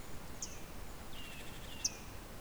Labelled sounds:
Yellowhammer (Emberiza citrinella)
- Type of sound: call
- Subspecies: citrinella
- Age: adult
- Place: Diósjenő, Rétság District, Nógrád County, Hungary
- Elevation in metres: 600
- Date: 2013-03-08 06:00
- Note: Not modified. On a clearing surrounded by deciduous forest